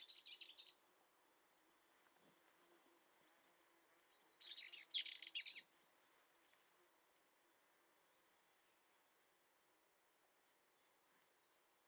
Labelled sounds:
Moltoni's Warbler (Curruca subalpina)
- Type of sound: song